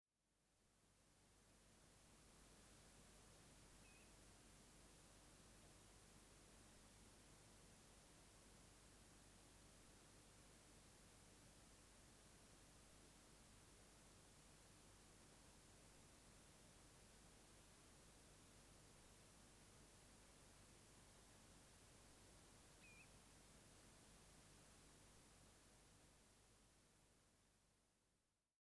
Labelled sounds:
Common Ringed Plover (Charadrius hiaticula)
- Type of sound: nocturnal flight call
- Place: Rùm, Highland Council, Scotland, United Kingdom
- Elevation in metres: 10
- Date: 2021-07-20 01:42